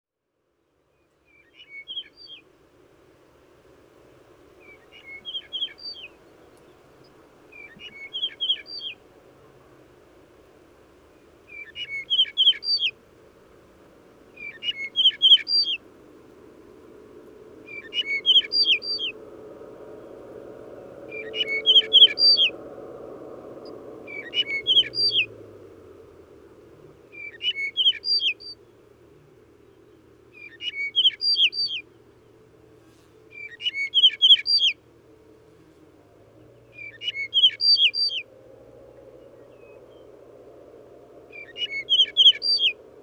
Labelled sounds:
Yellow-breasted Bunting (Emberiza aureola)
- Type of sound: song
- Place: Russian Federation Kabansky District, Buryatia, Russian Federation
- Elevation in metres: 460
- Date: 2001-05-30 08:00